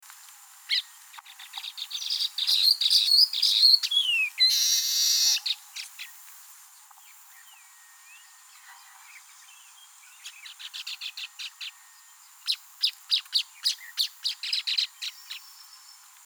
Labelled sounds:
Baya Weaver (Ploceus philippinus)
- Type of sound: call, song
- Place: Aldona, North Goa, Goa, India
- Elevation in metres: 0
- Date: 2012-09-20 17:31